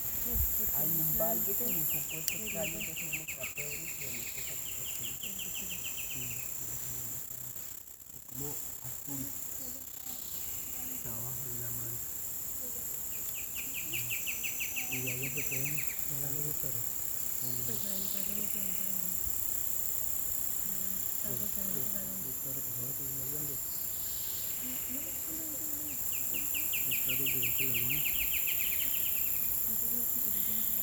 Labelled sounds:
Moustached Antwren (Myrmotherula ignota)
- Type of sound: duet, song
- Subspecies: obscura
- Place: Santuario de Flora Plantas Medicinales Orito Ingi Ande, Colombia
- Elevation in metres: 900
- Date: 2019-08-16 11:30